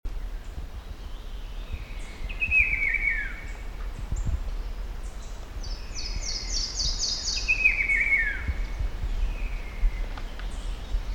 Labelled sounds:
Black-billed Peppershrike (Cyclarhis nigrirostris)
- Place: PNN Chicaque, vereda Fute, Colombia
- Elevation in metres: 2538
- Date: 2000-05-31